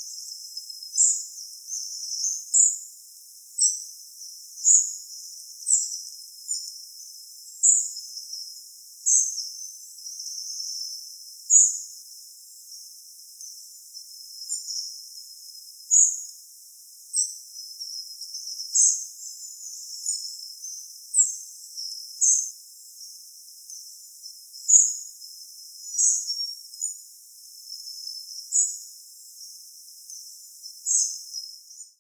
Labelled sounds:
Spotted Flycatcher (Muscicapa striata)
- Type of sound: song